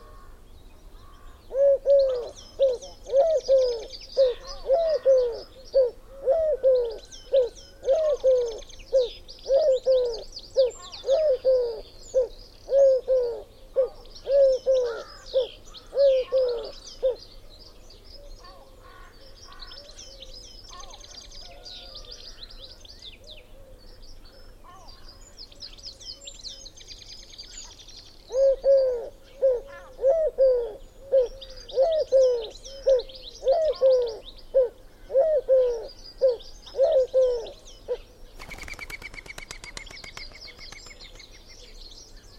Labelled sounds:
Eurasian Collared Dove (Streptopelia decaocto)
- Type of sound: song
- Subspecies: decaocto
- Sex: male
- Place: Porth Loo Lane, St Mary's, Isles of Scilly, England, United Kingdom
- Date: 2013-04-06 07:26
- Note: Recording unedited